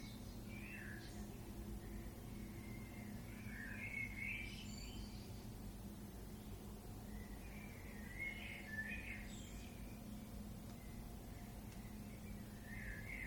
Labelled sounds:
Common Blackbird (Turdus merula)
- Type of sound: song